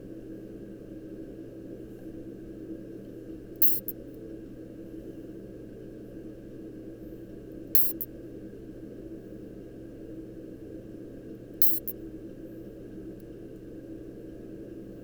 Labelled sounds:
More-modest Plump Bush-cricket (Isophya modestior)
- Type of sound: calling song
- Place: Novi Sad - Frushka Gora hills, Serbia
- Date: 2007-06-18 00:00